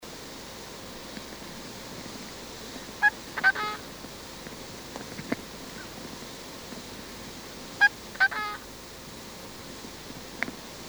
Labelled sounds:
Coscoroba Swan (Coscoroba coscoroba)
- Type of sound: call
- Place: Santa Cruz: Laguna de los Escarchados, Argentina
- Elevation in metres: 740
- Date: 1984-02-03